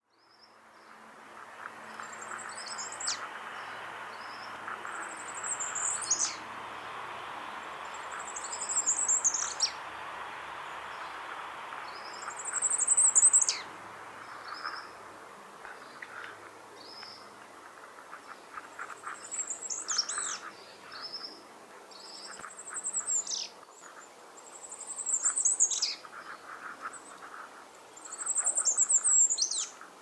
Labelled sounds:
Goldcrest (Regulus regulus)
- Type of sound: song
- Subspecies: teneriffae
- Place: Teno (near El Tanque), Santa Cruz de Tenerife, Canarias, Spain
- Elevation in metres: 1100
- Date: 2017-04-12 15:17